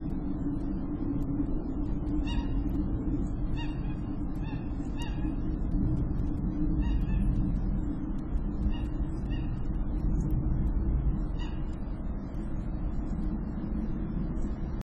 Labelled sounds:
Eurasian Coot (Fulica atra)
- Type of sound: nocturnal flight call
- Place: Úherce, Plzeň-sever, Plzeňský kraj, Czech Republic
- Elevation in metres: 340
- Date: 2023-03-13 22:00